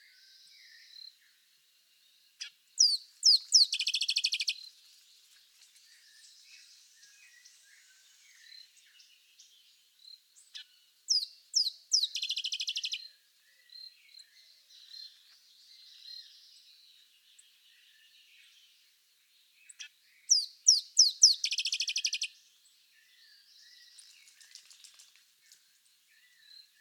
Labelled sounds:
White-throated Towhee (Melozone albicollis)
- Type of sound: song